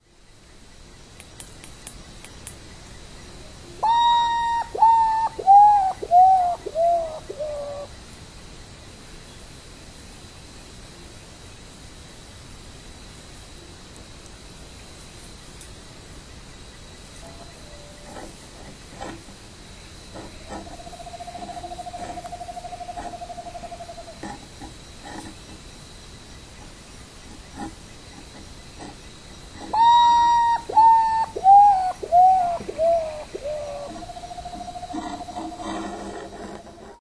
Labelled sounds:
Common Potoo (Nyctibius griseus)
- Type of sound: song
- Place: La Bolsa, Salto Department, Uruguay
- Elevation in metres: 90
- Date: 2020-11-20 22:30